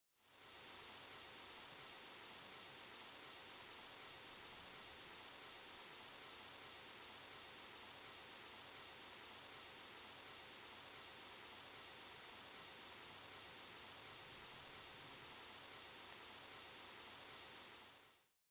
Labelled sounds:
Nashville Warbler (Leiothlypis ruficapilla)
- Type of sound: flight call
- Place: Palm Canyon, Borrego Springs, San Diego County, California, United States
- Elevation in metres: 400
- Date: 2013-04-19 10:27
- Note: migrant flying across desert scrub